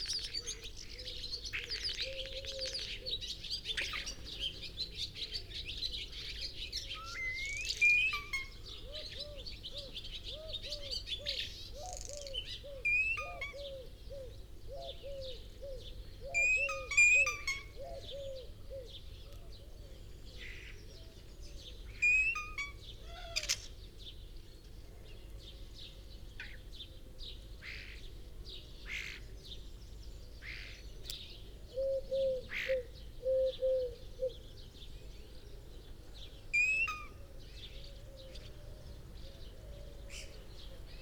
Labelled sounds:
Common Starling (Sturnus vulgaris)